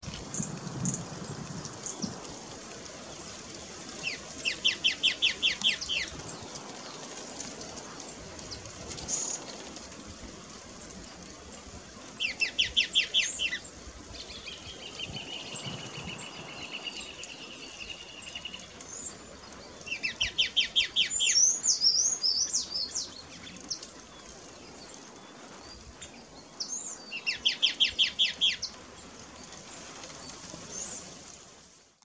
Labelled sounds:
Fuscous Flycatcher (Cnemotriccus fuscatus)
- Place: Rincón de los Ciervos, Departamento de Artigas, Uruguay
- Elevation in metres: 60
- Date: 2021-10-06 11:00